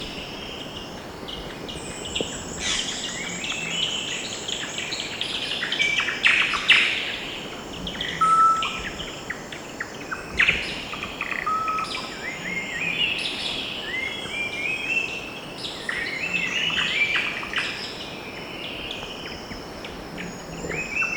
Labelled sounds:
Hair-crested Drongo (Dicrurus hottentottus)
- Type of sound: song
- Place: Lore Lindu National Park, Sulawesi, Indonesia
- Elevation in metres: 1900
- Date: 1997-08-11